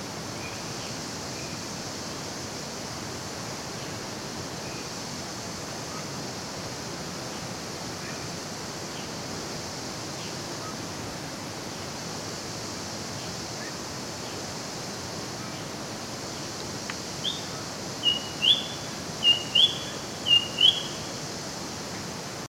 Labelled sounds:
Long-tailed Triller (Lalage leucopyga)
- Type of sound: song